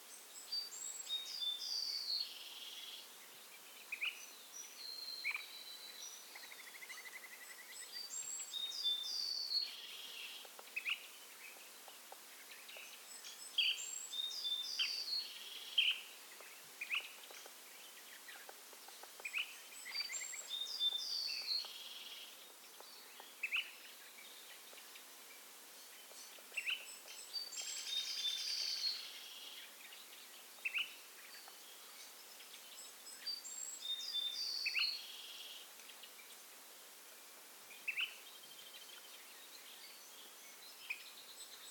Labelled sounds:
Ash-throated Flycatcher (Myiarchus cinerascens)
- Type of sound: call